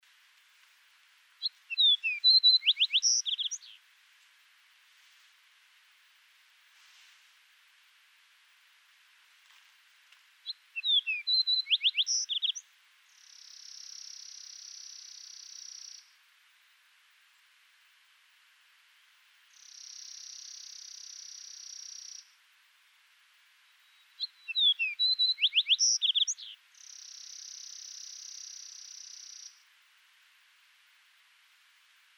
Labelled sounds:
Slate-colored Fox Sparrow (Passerella schistacea)
- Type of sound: song
- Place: Jasper National Park, Division No. 15, Alberta, Canada
- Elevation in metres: 2200
- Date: 2014-06-11 09:40